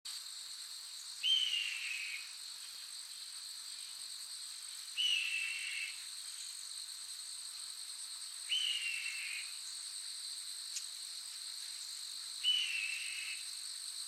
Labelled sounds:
Red-tailed Hawk (Buteo jamaicensis)
- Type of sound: call
- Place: Brattleboro, VT, United States
- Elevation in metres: 193
- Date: 2010-06-17 17:30